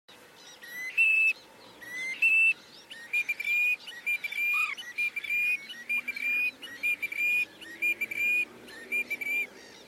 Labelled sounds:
Terek Sandpiper (Xenus cinereus)
- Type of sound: song
- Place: Gomel Region, Turov, Belarus
- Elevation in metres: 120
- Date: 2012-05-01